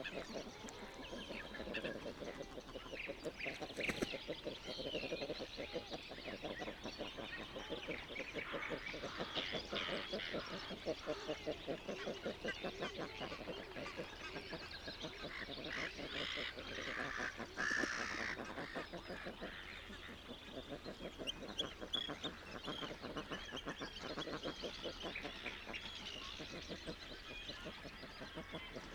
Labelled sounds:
Common Eider (Somateria mollissima)
- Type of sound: call